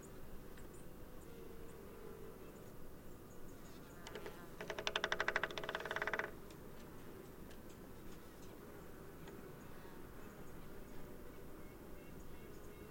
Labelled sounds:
American Three-toed Woodpecker (Picoides dorsalis)